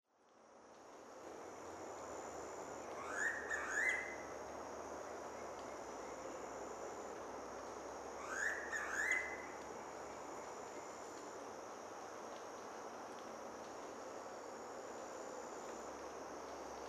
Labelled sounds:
Noisy Pitta (Pitta versicolor)
- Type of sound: call
- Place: Cairns, Queensland, Australia
- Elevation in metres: 0
- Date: 2015-08-13 09:00
- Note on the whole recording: habitat: botanic garden